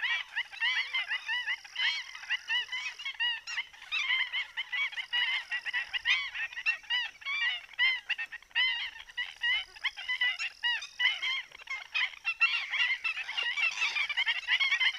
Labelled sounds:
Black-winged Stilt (Himantopus himantopus)